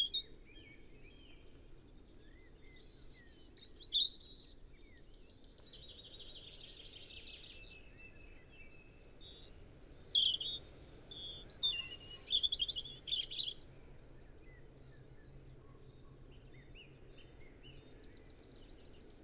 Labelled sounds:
European Robin (Erithacus rubecula)
- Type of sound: song